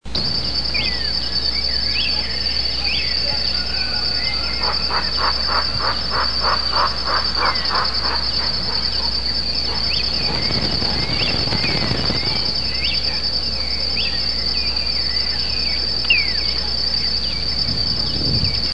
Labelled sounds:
White-browed Guan (Penelope jacucaca)
- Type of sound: call, song
- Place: Serra de Baturité, Ceará, Brazil
- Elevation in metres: 760
- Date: 2006-10-20 05:00